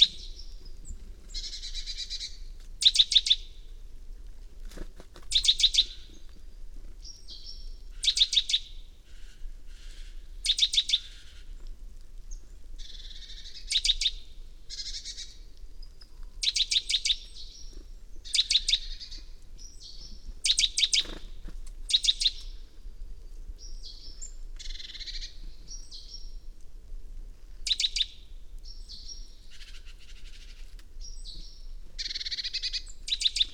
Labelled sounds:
Great Tit (Parus major)
- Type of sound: call